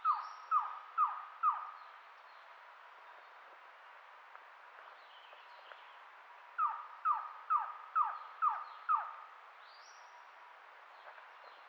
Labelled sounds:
Mountain Trogon (Trogon mexicanus)
- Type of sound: song